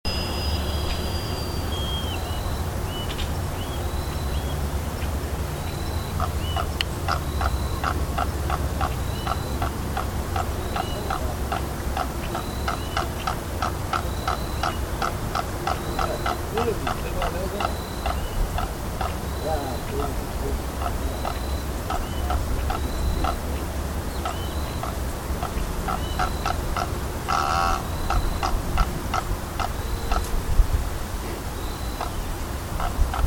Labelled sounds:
Great Egret (Ardea alba)
- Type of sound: call
- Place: Lavras, Lavras, Minas Gerais, Brazil
- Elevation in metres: 750
- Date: 2014-08-05 08:30